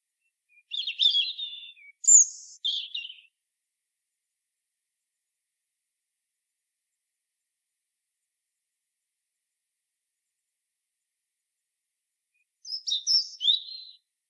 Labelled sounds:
European Robin (Erithacus rubecula)
- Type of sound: song